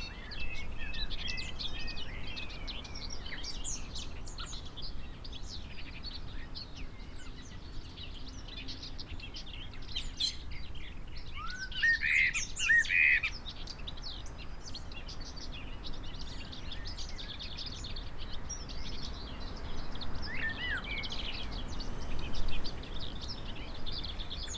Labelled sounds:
Common Blackbird (Turdus merula)